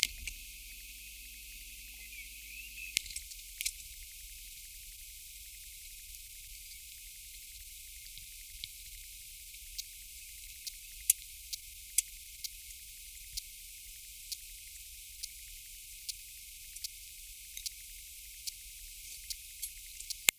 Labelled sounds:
Poecilimon pergamicus
- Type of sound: calling song
- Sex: male
- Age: adult
- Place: Lesbos/Mytilini, Moria (aqueduct), Greece
- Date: 1993-05-28
- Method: studio recording
- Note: Filename: pope9318.wav; tape no.: U51/93g